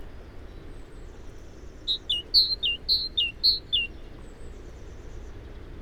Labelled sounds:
Great Tit (Parus major)
- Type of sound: song
- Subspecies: newtoni
- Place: Ryedale District, (near Helperthorpe), North Yorkshire, England, United Kingdom
- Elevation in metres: 80
- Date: 2019-02-18 06:02